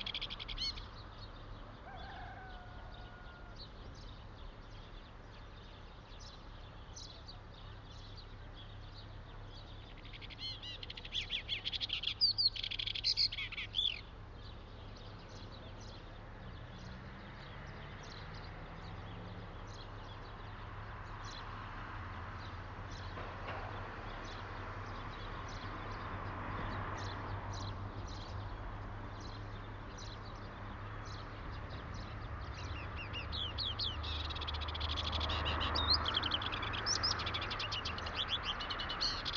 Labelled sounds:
Sykes's Warbler (Iduna rama)
- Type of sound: song